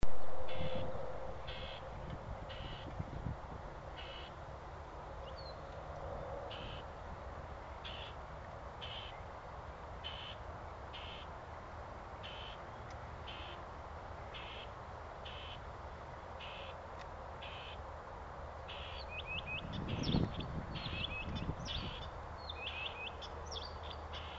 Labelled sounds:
Common Whitethroat (Curruca communis)
- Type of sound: alarm call
- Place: Cheboksary, gorod Cheboksary, Chuvashia, Russian Federation
- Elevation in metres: 190
- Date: 2013-06-26 11:30